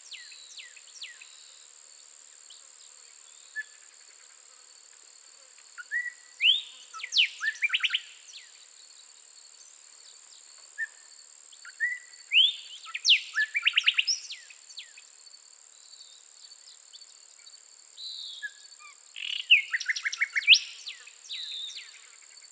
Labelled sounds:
Sinaloa Wren (Thryophilus sinaloa)
- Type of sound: song